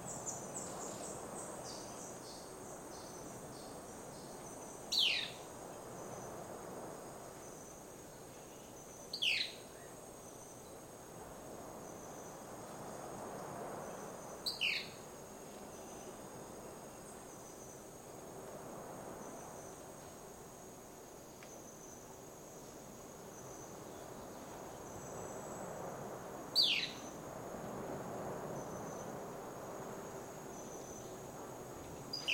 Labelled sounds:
Golden-collared Manakin (Manacus vitellinus)
- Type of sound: call